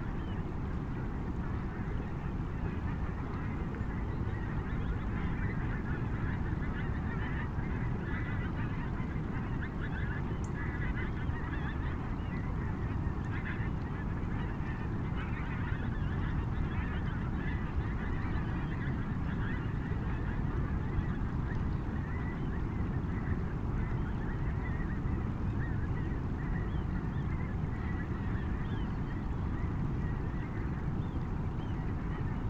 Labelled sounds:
Pink-footed Goose (Anser brachyrhynchus)